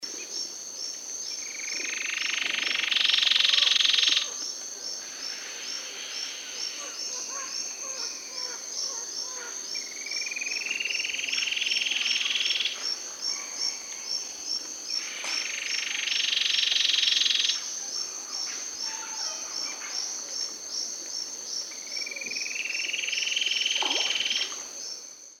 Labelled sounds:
Cherrie's Antwren (Myrmotherula cherriei)
- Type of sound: song
- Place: Rio Jauaperi, Amazonas, Brazil
- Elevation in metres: 20
- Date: 2002-10-03 06:30
- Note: Low, flooded vegetation beside river. Song by pair in midstory, after playback